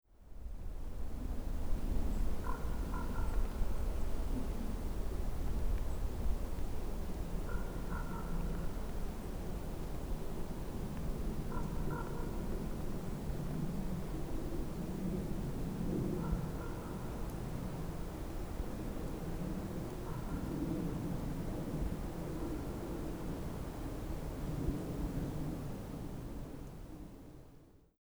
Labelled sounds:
Northern Raven (Corvus corax)
- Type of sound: flight call
- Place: Naturpark Stromberg-Heuchelberg, Baden-Württemberg, Germany
- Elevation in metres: 440
- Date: 2015-11-21
- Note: Four recordings over a period of about 60 minutes. Mixed forest, noon. Cut 3 of 4. Raven in low flight